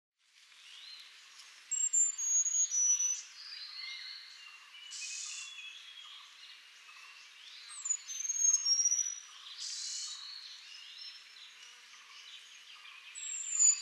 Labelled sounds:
Small Niltava (Niltava macgrigoriae)
- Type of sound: call, song
- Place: Eagle Nest, Sessni area and lower, Arrunachal Pradesh, India
- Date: 2018-04-02 08:00